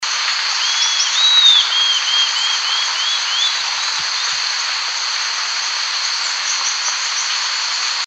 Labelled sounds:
Glossy-backed Becard (Pachyramphus surinamus)
- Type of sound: song
- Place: 10km southeast of Borba, AM, Brazil
- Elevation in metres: 20
- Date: 2006-02-09 17:00
- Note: Male. Possibly a slight range extension. Few records south of the Amazon